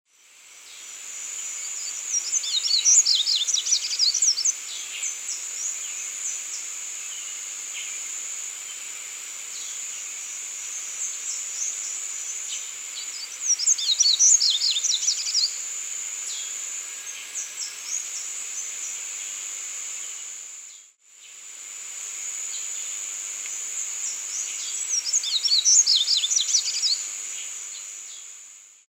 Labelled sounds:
Yellow-bellied Seedeater (Sporophila nigricollis)
- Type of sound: song
- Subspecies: olivacea
- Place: Esmeraldas: Playa de Oro, village and vicinity, Río Santiago, Ecuador
- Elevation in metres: 60
- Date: 1997-04-25